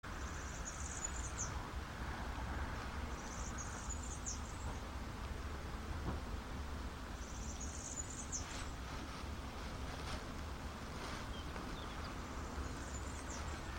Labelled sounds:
European Serin (Serinus serinus)
- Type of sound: song
- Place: Benevento, Provincia di Benevento, Campania, Italy
- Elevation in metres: 120
- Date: 2016-03-21 07:00